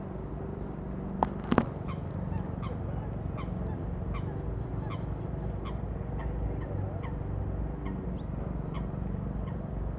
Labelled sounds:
Eurasian Coot (Fulica atra)
- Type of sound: call
- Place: Mykolaiv, Mykolaivs'kyi district, Lviv Oblast, Ukraine
- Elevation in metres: 280
- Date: 2023-06-19 19:30